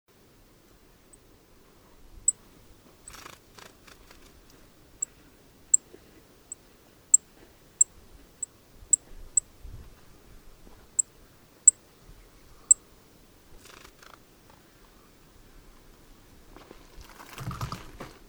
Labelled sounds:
Black-throated Sparrow (Amphispiza bilineata)
- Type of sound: call, song
- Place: Canebrake, Kern County, California, United States
- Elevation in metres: 1100
- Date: 2011-05-01 08:15